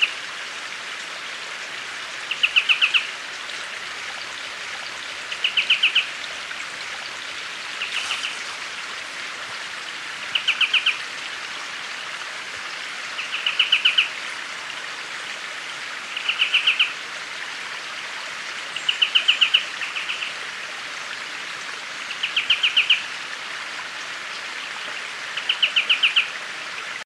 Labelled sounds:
Ochre-flanked Tapaculo (Eugralla paradoxa)